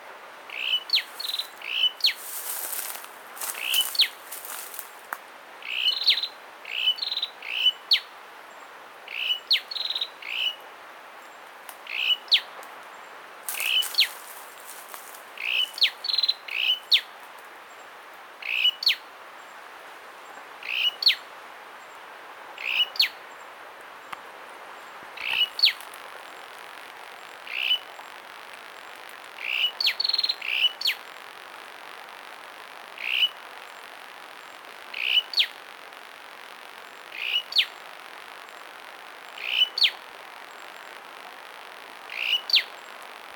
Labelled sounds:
Ashy Tailorbird (Orthotomus ruficeps)
- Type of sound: song
- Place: Riau Archipelago (coordinates not specific), Indonesia
- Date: 2019-09-09 17:20